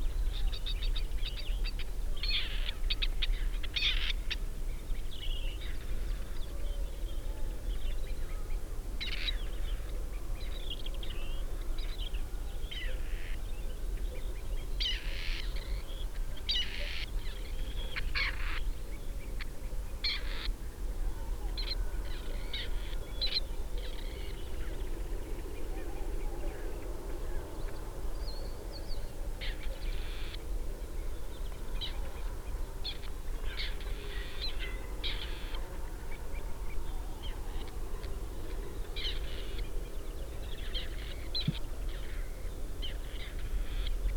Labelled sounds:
Grey Partridge (Perdix perdix)